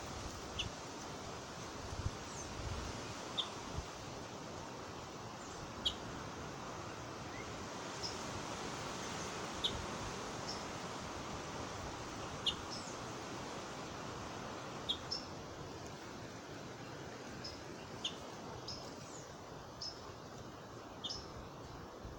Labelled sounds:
White-lined Tanager (Tachyphonus rufus)
- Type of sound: call
- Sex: male
- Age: adult
- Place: El Valle de Antón, Coclé Province, Panama
- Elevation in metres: 600
- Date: 2021-01-25 15:16
- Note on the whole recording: Adult male feeding on some bananas in a tree on a windy day